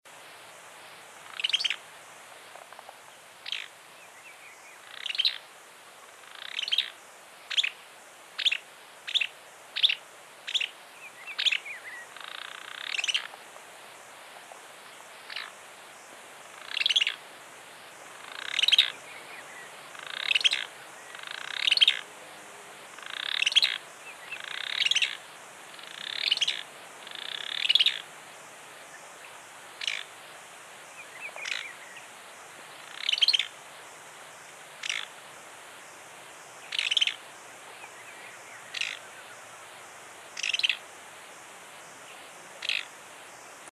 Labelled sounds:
Tawny-crowned Pygmy Tyrant (Euscarthmus meloryphus)
- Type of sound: song
- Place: Santa Maria da Boa Vista, Pernambuco, Brazil
- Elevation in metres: 370
- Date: 1998-02-04 7:15